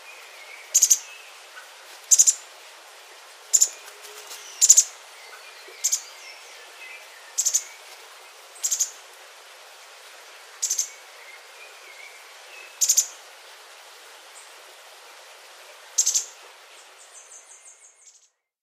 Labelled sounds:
Sharp-tailed Streamcreeper (Lochmias nematura)
- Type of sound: call
- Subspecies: nematura
- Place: Caraça Sanctuary Private Reserve, Catas Altas, Minas Gerais, Brazil
- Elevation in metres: 1300
- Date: 2016-09-22 10:00